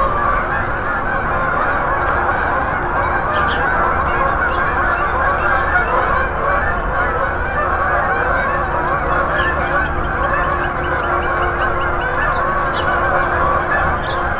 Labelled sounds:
Canada Goose (Branta canadensis)
- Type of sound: flight call